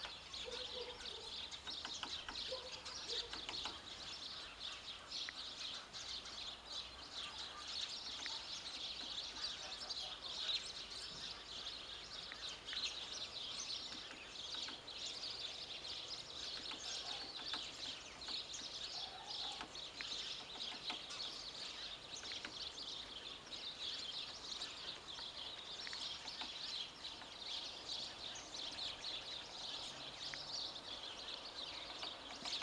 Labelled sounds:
Eurasian Tree Sparrow (Passer montanus)